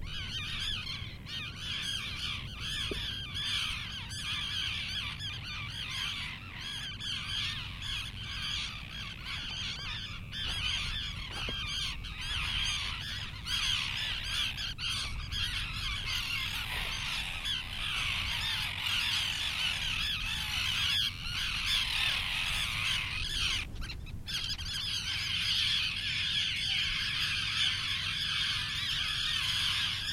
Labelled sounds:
White-cheeked Tern (Sterna repressa)